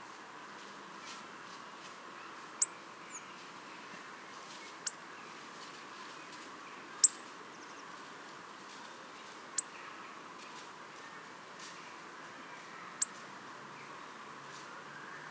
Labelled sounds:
Hawfinch (Coccothraustes coccothraustes)
- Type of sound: call